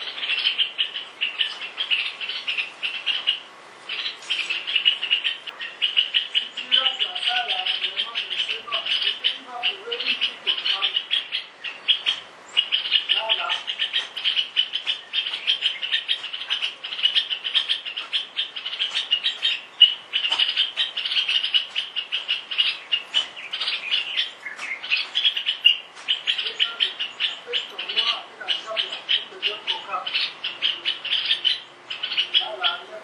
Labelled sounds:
Common Bulbul (Pycnonotus barbatus)